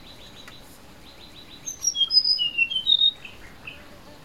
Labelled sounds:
Indochinese Blue Flycatcher (Cyornis sumatrensis)
- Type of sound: song
- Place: Si Satchanalai National Park (near Ban Kaeng), Si Satchanalai District, Sukhothai, Thailand
- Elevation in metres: 650
- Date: 2021-03-30 07:00